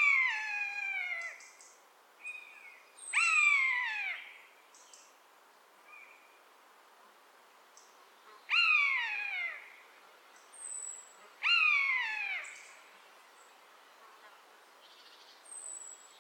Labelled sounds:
Common Buzzard (Buteo buteo)
- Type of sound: alarm call